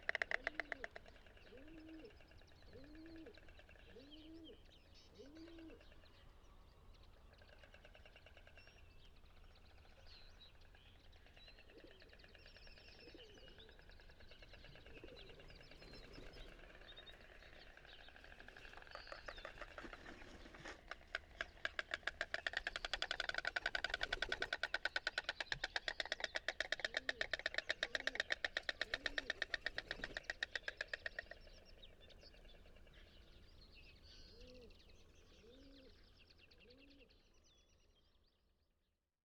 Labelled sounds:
White Stork (Ciconia ciconia)
- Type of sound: bill clapping